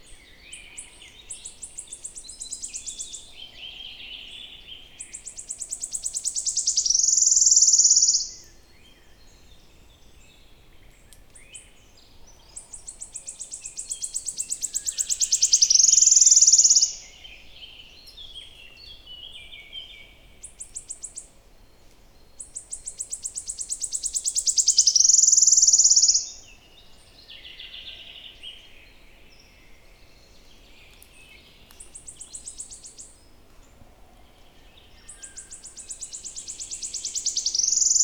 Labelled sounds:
Wood Warbler (Phylloscopus sibilatrix)
- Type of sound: song